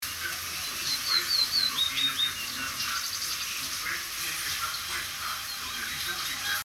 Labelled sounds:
Morelet's Seedeater (Sporophila morelleti)
- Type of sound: song
- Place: Ciudad Arce, La Libertad, El Salvador
- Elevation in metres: 550
- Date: 2015-06-01 07:30